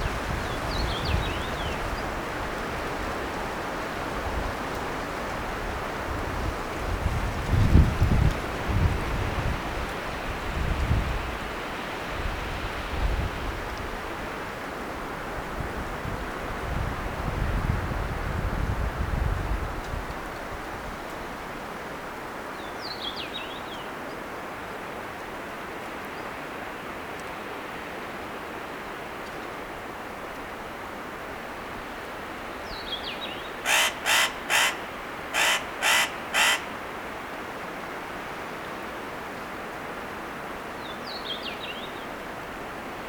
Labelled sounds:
Spotted Nutcracker (Nucifraga caryocatactes)